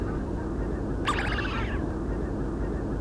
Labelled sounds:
Tufted Duck (Aythya fuligula)
- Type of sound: call
- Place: Lexmond, Vijfheerenlanden, Utrecht, Netherlands
- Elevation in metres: 0
- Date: 2021-01-31 09:00